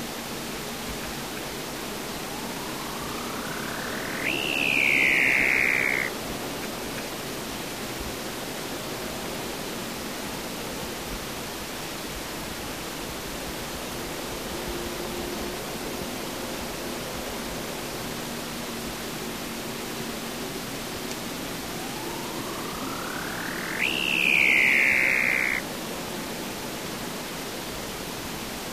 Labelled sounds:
Swallow-tailed Nightjar (Uropsalis segmentata)
- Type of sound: song